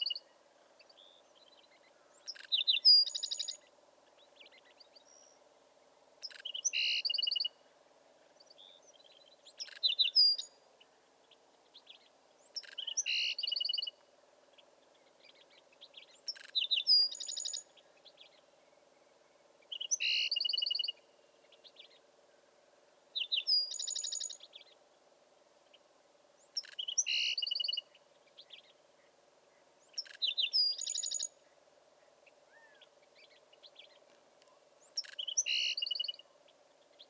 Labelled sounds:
Black-throated Sparrow (Amphispiza bilineata)
- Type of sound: dawn song